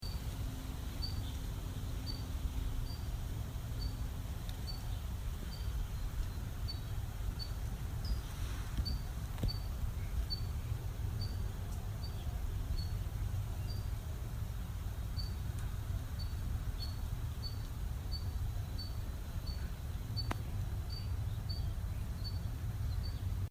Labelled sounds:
Sakhalin Leaf Warbler (Phylloscopus borealoides)
- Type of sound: call
- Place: Doumen-Hiking Trail, Kinmen, Taiwan
- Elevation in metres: 20
- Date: 2016-10-31 12:30